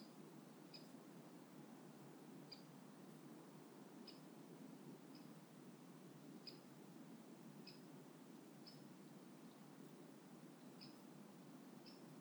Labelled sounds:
Great Spotted Woodpecker (Dendrocopos major)
- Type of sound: alarm call